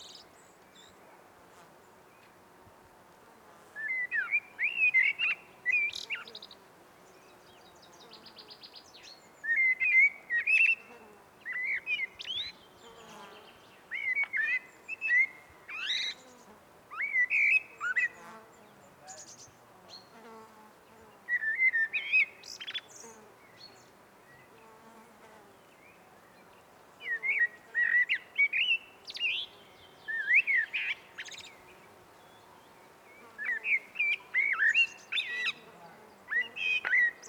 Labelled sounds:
Common Blackbird (Turdus merula)
- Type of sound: song